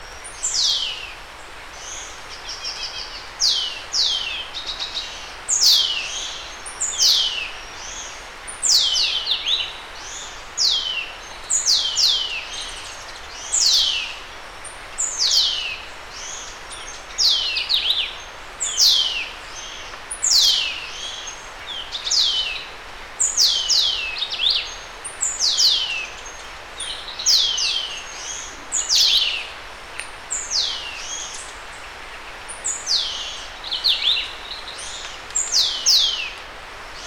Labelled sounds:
Fulvous Shrike-Tanager (Lanio fulvus)
- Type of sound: song
- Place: Lower escalera, Bolivar, Venezuela
- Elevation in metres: 200
- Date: 2002-08-02 09:30
- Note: ID certainty 100%. (Archiv. tape 158 side A track 32 seq. A)